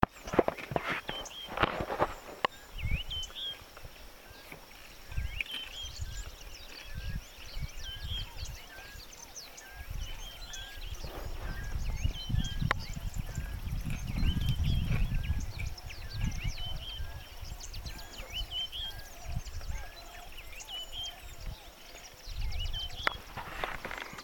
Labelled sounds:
Bare-eyed Thrush (Turdus tephronotus)
- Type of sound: song
- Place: Tsavo West National Park, Kenya
- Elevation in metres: 800
- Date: 2020-11-22 12:08